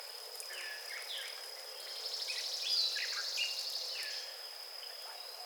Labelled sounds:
Swamp Sparrow (Melospiza georgiana)
- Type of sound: song
- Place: Great SWamp NWR, Morris County, New Jersey, United States
- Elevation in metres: 70
- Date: 2022-06-03 08:00